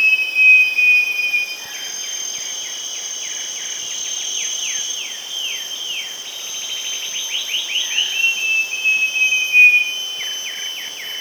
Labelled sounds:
Short-tailed Babbler (Pellorneum malaccense)